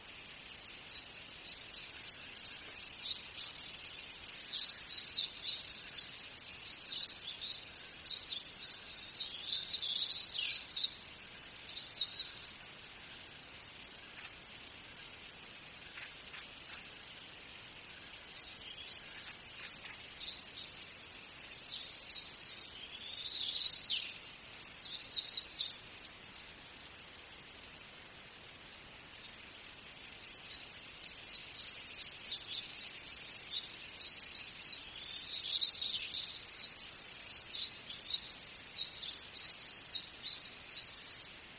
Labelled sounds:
Indigo Flycatcher (Eumyias indigo)
- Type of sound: song
- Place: Mount Kinabalu, Silau Silau Trail, Sabah, Borneo, Malaysia
- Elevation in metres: 1600
- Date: 2015-04-08 11:30